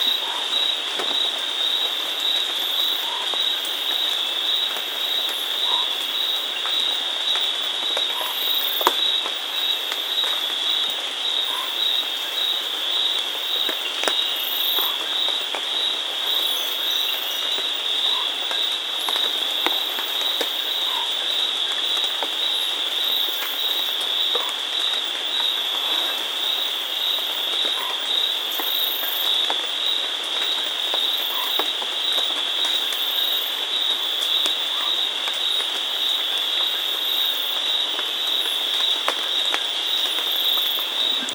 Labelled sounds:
Long-whiskered Owlet (Xenoglaux loweryi)
- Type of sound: song